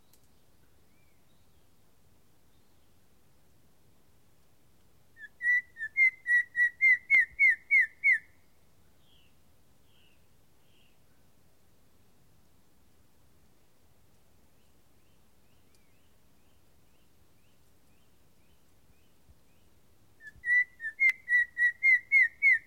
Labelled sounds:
White-browed Antpitta (Hylopezus ochroleucus)
- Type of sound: song